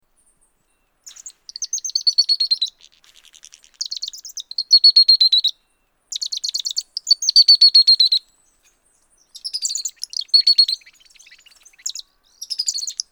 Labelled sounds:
Marcapata Spinetail (Cranioleuca marcapatae)
- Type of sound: song
- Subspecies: weskei
- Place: Apalla-Andamarca Road, Junin, Peru
- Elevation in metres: 2850
- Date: 2011-09-30 11:30
- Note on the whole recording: response to playback; song and calls from a pair of birds moving with a mixed flock